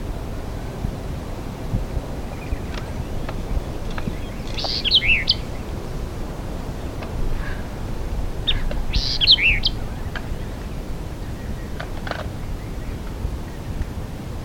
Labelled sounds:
White-eyed Vireo (Vireo griseus)
- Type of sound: song